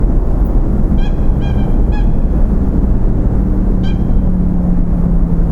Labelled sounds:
Eurasian Coot (Fulica atra)
- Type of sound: nocturnal flight call
- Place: Cimetière du Père Lachaise, France
- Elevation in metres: 90
- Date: 2021-10-15 20:15